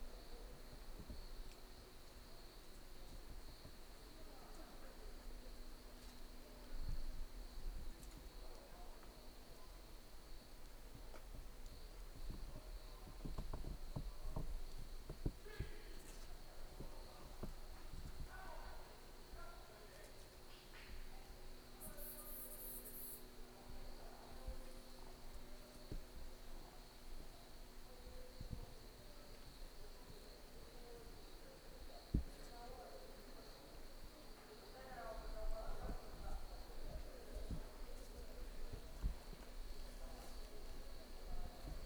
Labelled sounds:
Italian Ornate Bush-cricket (Metaplastes pulchripennis)
- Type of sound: calling song